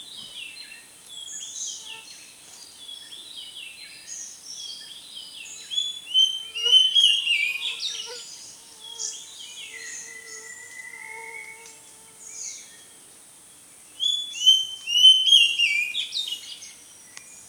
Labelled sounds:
Blue-black Grosbeak (Cyanoloxia cyanoides)
- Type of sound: song